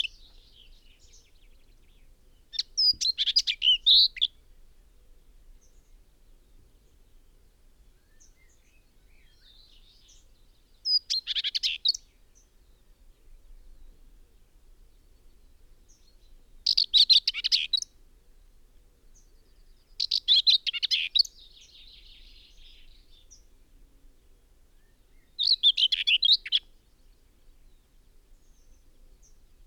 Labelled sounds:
Common Whitethroat (Curruca communis)
- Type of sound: song
- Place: Ryedale District (near Helperthorpe), North Yorkshire, England, United Kingdom
- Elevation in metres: 80
- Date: 2014-06-22 05:30